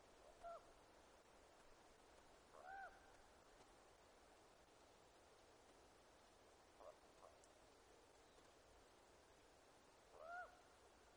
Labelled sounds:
Northern Raven (Corvus corax)
- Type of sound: call